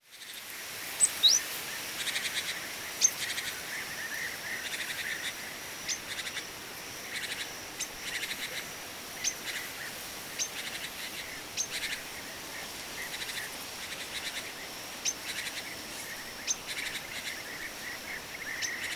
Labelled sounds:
Great Tit (Parus major)
- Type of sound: song
- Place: Marjal dels Moros (Sagunt), Valencia, Comunidad Valenciana, Spain
- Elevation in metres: 0
- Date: 2020-06-17 21:01